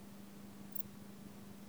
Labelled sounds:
Pholidoptera femorata
- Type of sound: calling song
- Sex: male
- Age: adult
- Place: Greece/Yugoslavia, Greece
- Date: 1981-09-02
- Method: studio recording
- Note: Filename: phfe8107_250.wav; light: position-detection lamp; tape no.: R81-6; in offenem (Plastik-?)Kaefig singend; Mikroentfernung 12 cm